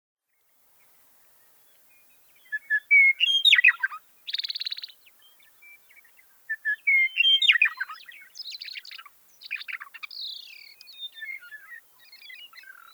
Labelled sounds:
Western Meadowlark (Sturnella neglecta)
- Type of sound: aberrant, song
- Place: Ramona Grasslands, Rangeland Rd, San Diego County, California, United States
- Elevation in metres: 420
- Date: 2022-01-22 08:12
- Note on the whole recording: plastic song